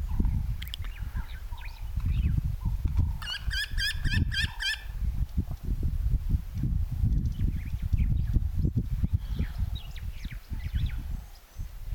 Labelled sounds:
Red-throated Wryneck (Jynx ruficollis)
- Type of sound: call